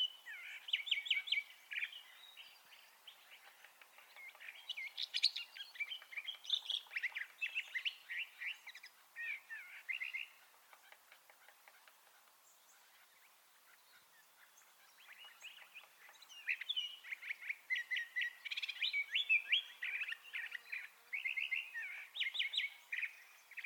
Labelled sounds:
Curve-billed Thrasher (Toxostoma curvirostre)
- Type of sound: song